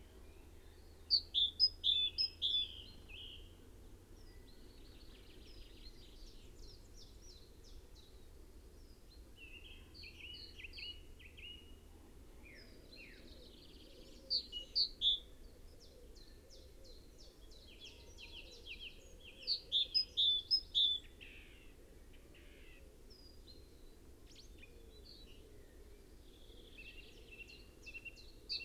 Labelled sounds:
Great Tit (Parus major)
- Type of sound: call